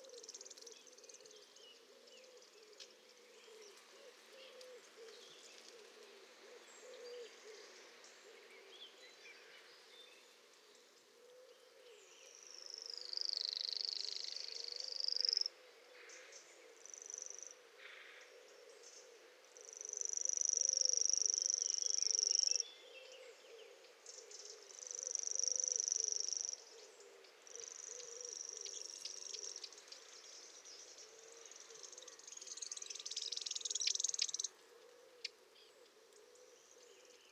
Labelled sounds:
Common Grasshopper Warbler (Locustella naevia)